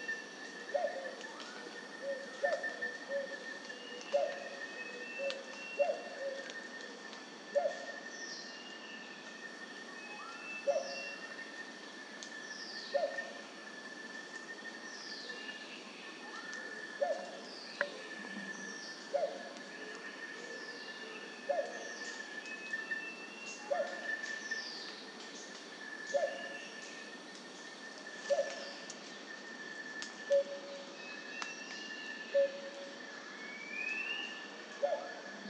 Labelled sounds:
Yellow-billed Barbet (Trachyphonus purpuratus)
- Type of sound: song